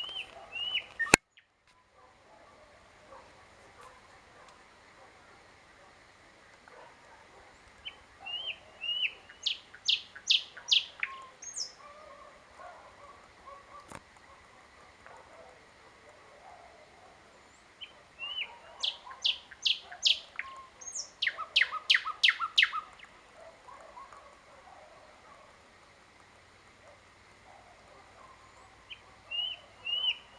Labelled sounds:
Thrush Nightingale (Luscinia luscinia)
- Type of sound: song